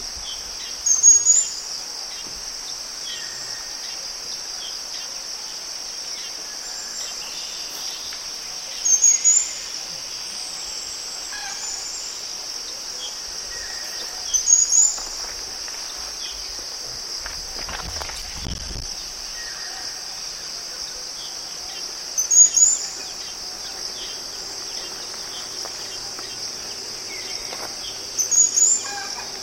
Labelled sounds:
Great Hanging Parrot (Loriculus stigmatus)
- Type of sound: call
- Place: Tapakolintang, Sulawesi (near Kotamobagu/Dumoge Bone), Indonesia
- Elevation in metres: 200
- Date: 2014-09-15 08:30